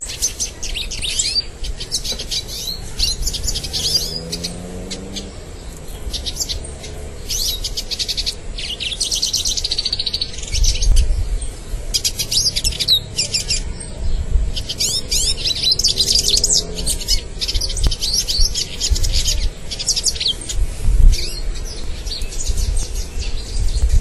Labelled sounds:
Hooded Siskin (Spinus magellanicus)
- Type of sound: song
- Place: Nuevo Berlín, Departamento de Río Negro, Uruguay
- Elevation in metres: 20
- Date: 2011-09-22 13:00